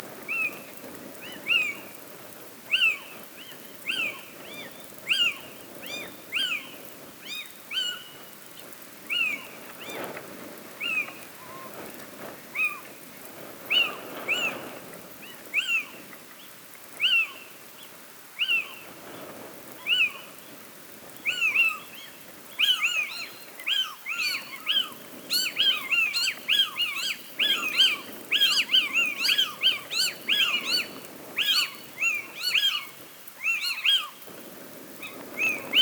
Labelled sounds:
Little Owl (Athene noctua)
- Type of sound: call, song
- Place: Villepreux, Yvelines, Île-de-France, France
- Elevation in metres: 80
- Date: 2020-03-19 00:00